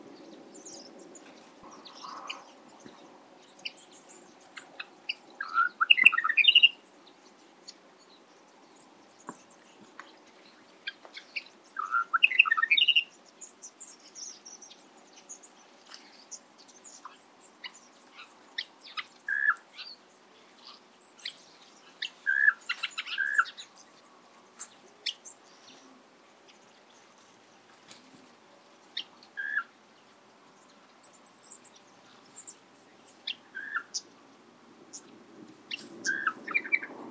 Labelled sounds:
Lesser Swamp Warbler (Acrocephalus gracilirostris)
- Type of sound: song
- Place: Klerksdorp, Southern DC, North West, South Africa
- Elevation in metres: 1400
- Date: 2018-06-24 08:00
- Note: Wind noise slightly reduced